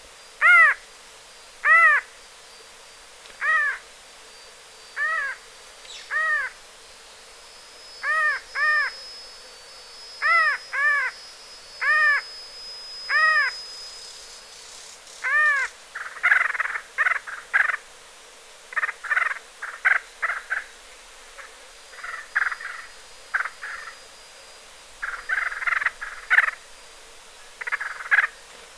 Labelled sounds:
Planalto Slaty Antshrike (Thamnophilus pelzelni)